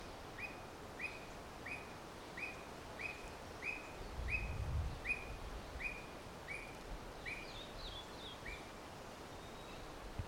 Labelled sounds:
Squirrel Cuckoo (Piaya cayana)
- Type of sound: call
- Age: adult
- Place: Ubajay, Colón Department, Entre Ríos Province, Argentina
- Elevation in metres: 30
- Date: 2023-09-29 12:30